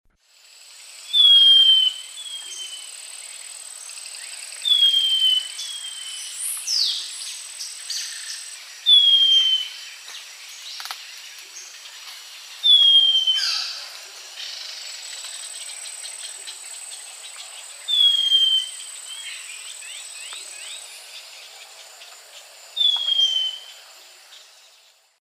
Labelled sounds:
Collared Gnatwren (Microbates collaris)
- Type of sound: song
- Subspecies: perlatus
- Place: Loreto: between Iquitos and mouth of Río Napo, Peru
- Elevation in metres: 100